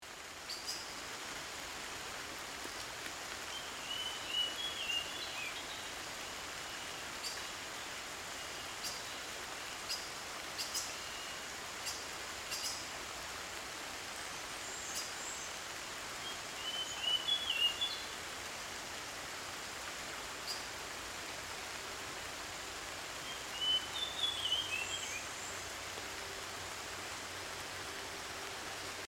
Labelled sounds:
Indigotykknebb (Cyanocompsa cyanoides)
- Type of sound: call, song
- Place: Lancetilla Botanical Garden access road, about 150 m from the highway., Honduras
- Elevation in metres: 30
- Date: 2014-01-19 08:00